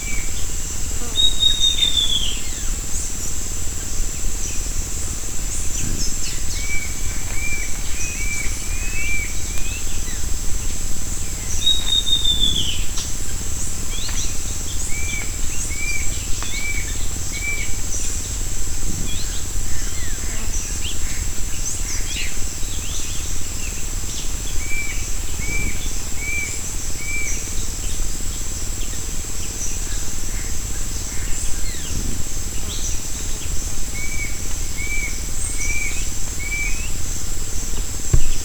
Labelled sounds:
Sclater's Antwren (Myrmotherula sclateri)
- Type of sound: song